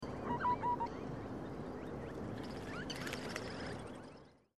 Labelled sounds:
Peaceful Dove (Geopelia placida)
- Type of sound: call
- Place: Sewage Treatment Plant, Exmouth, Australia
- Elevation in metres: 10
- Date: 2012-05-22 06:58
- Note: Three birds feeding on the ground, calling before they fly off. Recording equipment: Telinga Pro 7 Stereo Dat mic, sound devices 702